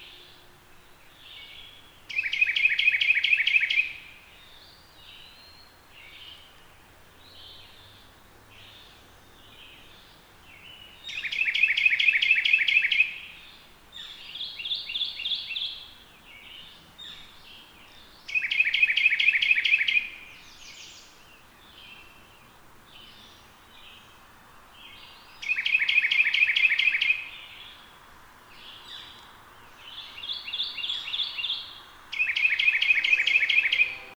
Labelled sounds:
Carolina Wren (Thryothorus ludovicianus)
- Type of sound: song